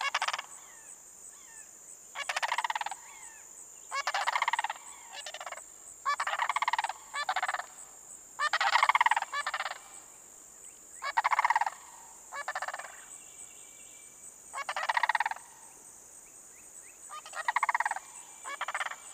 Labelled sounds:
Sandhill Crane (Antigone canadensis)